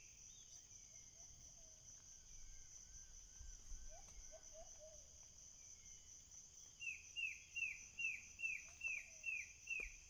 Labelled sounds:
Black-headed Antbird (Percnostola rufifrons)
- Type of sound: song